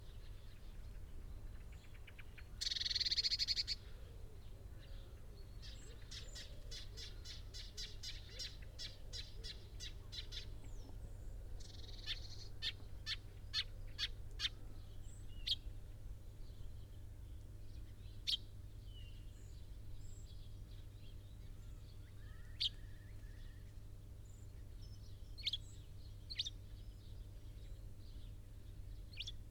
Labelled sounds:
Eurasian Blue Tit (Cyanistes caeruleus)
- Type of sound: call
- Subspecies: obscurus
- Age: adult
- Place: Ryedale District, (near Helperthorpe), North Yorkshire, England, United Kingdom
- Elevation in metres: 80
- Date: 2020-01-12 08:02
- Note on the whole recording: Blue tit call ... parabolic ... not filtered ... background noise ... possibly more tree sparrow